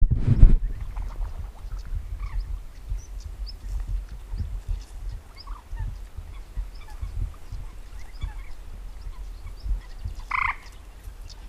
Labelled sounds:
Common Moorhen (Gallinula chloropus)
- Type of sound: call
- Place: complejo endorréico de las cabezas de san juan, sevilla, andalucía, Spain
- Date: 2014-04-12